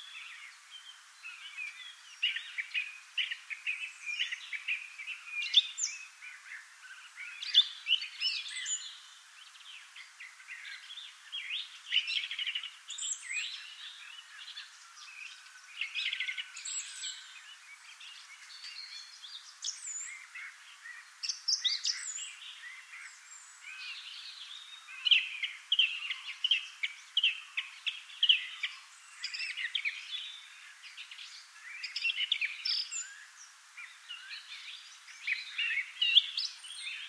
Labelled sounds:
Song Thrush (Turdus philomelos)
- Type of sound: song